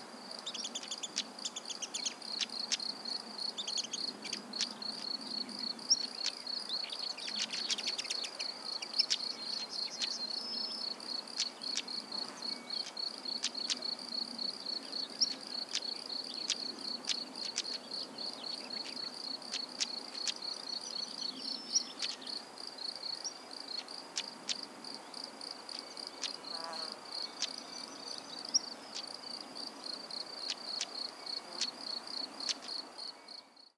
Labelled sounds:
European Stonechat (Saxicola rubicola)
- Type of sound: alarm call